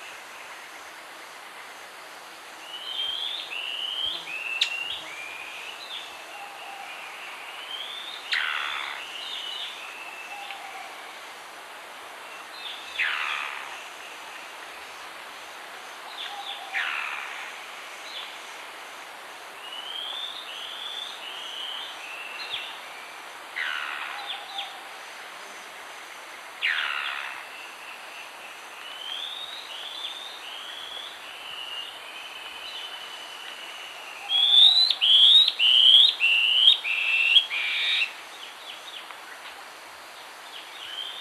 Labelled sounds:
White-throated Antbird (Oneillornis salvini)